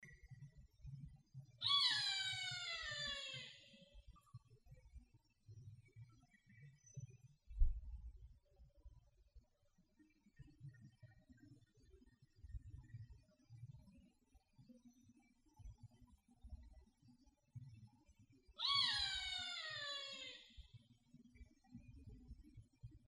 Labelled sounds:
Slender-billed Kite (Helicolestes hamatus)
- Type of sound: song
- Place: Mata da Ozara, São Sebastião do Tocantins, Tocantins, Brazil
- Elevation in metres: 110
- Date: 2014-06-23 06:30